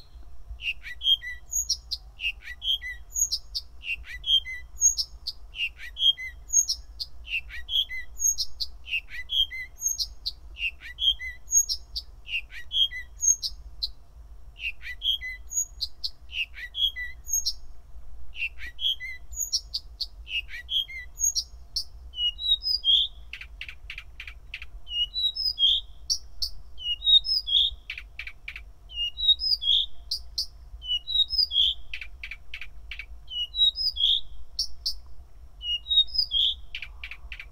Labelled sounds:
Blyth's Reed Warbler (Acrocephalus dumetorum)